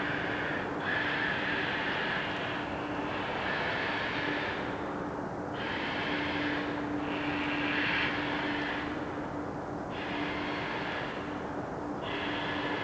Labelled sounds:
Grey Heron (Ardea cinerea)